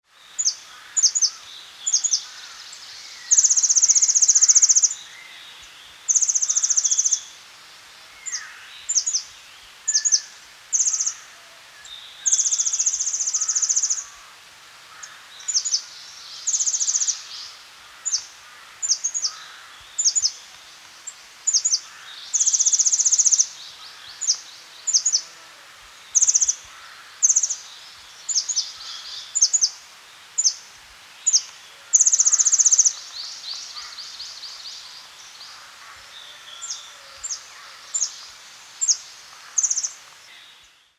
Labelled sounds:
Lemon-rumped Warbler (Phylloscopus chloronotus)
- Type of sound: song
- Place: Sharan, Pakistan
- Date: 1996-07-07